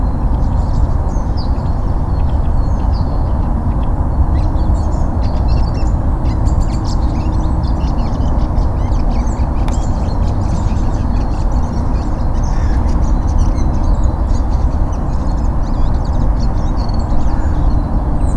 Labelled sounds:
Fieldfare (Turdus pilaris)
- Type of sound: song
- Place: Dziki Park Angielski na Gocławiu (near Warszawa), Warszawa, Mazowieckie, Poland
- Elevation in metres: 80
- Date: 2024-03-16 07:30
- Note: morning, town park